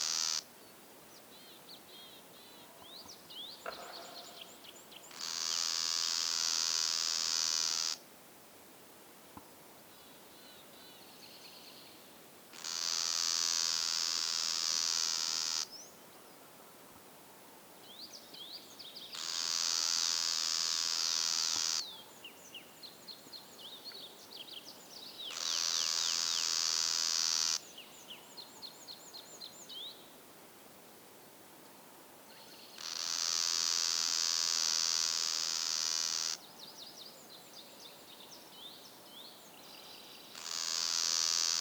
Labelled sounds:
Chinese Bush Warbler (Locustella tacsanowskia)
- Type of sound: song